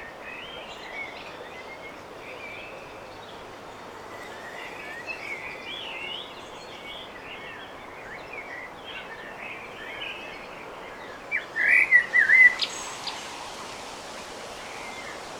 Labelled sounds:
Common Blackbird (Turdus merula)
- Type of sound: song